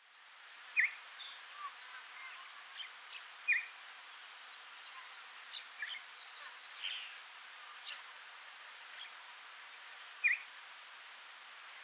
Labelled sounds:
Neumann's Starling (Onychognathus neumanni)
- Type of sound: call
- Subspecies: neumanni
- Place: Thiewoune, Kédougou, Senegal
- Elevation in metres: 380
- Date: 2018-02-28 18:30